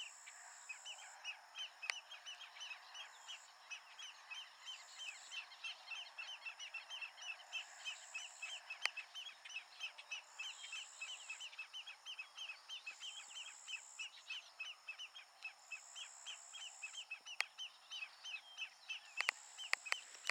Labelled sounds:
Lesser Yellowlegs (Tringa flavipes)
- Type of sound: alarm call